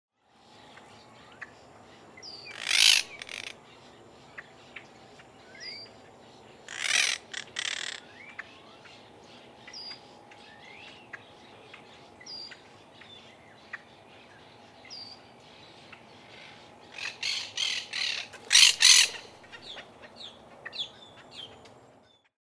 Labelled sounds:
Monk Parakeet (Myiopsitta monachus)
- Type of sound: call, flight call
- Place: Markham Park, Broward County, Florida, United States
- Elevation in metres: 0
- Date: 2016-01-30 12:00
- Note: pair perched together in tree with one calling, they both called in flight at end of recording